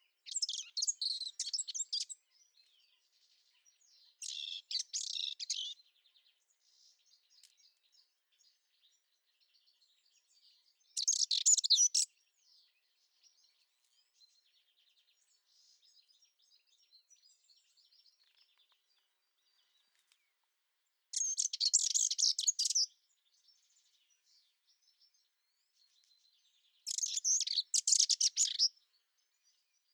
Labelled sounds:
Moltoni's Warbler (Curruca subalpina)